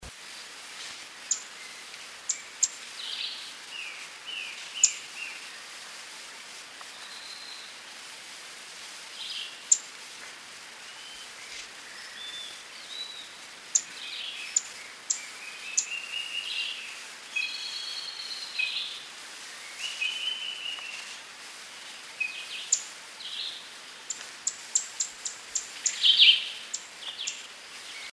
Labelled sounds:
Tropical Parula (Setophaga pitiayumi)
- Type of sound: call
- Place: Reserva Biológica de Sooretama, ES, Brazil
- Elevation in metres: 90
- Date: 1998-10-29 10:45